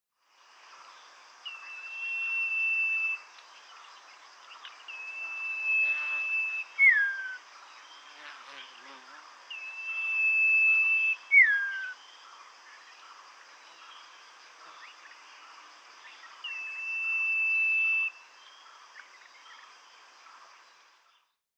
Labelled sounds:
Common Iora (Aegithina tiphia)
- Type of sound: song
- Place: River side, Nameri National Park, Assam, India
- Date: 2018-04-07 11:00